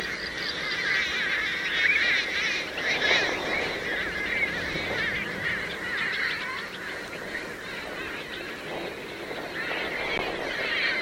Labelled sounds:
Large Grey Babbler (Argya malcolmi)
- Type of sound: call
- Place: Kalewadi, Pune, Maharashtra, India
- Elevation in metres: 850
- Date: 2018-08-02 11:30